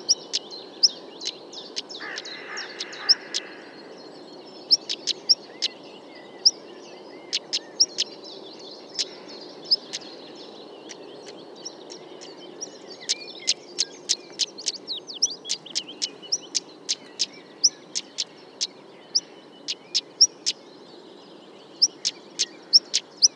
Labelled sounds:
European Stonechat (Saxicola rubicola)